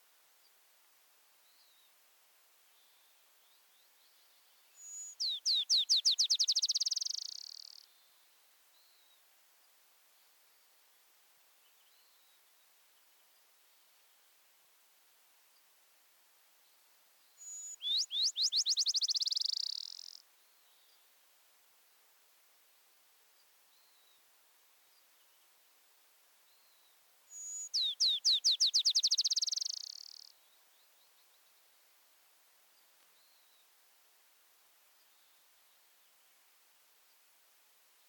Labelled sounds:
Black-chinned Sparrow (Spizella atrogularis)
- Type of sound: song